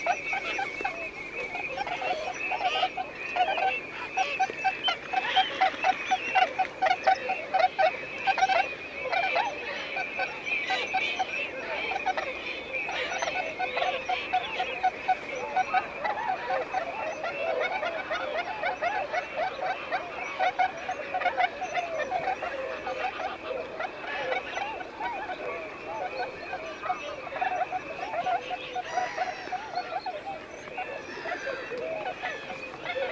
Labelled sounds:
Tundra Swan (Cygnus columbianus)
- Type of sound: call, flight call
- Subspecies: bewickii
- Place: Arrondissement de Bar-sur-Aube (near Radonvilliers), Aube, Grand Est, France
- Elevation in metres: 140
- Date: 2022-01-01 08:00